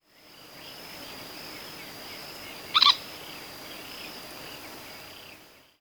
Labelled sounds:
Common Moorhen (Gallinula chloropus)
- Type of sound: call
- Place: Marjal dels Moros (Sagunt), Valencia, Comunidad Valenciana, Spain
- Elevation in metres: 0
- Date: 2020-06-18 05:01